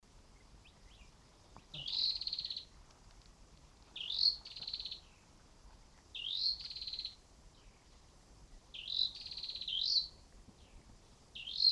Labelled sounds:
Dark-necked Tailorbird (Orthotomus atrogularis)
- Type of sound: call, song
- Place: Tambon Hua Hin, Amphoe Hua Hin, Chang Wat Prachuap Khiri Khan, Thailand
- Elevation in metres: 10
- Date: 2017-07-12 12:28